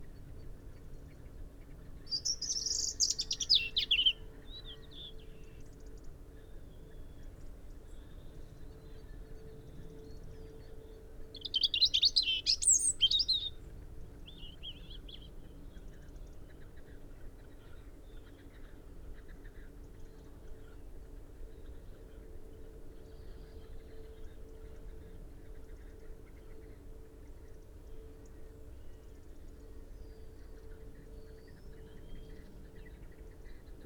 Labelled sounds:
European Robin (Erithacus rubecula)
- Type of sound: song
- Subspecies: melophilus
- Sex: male
- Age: adult
- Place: Ryedale District, (near Helperthorpe), North Yorkshire, England, United Kingdom
- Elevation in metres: 80
- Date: 2020-09-29 06:22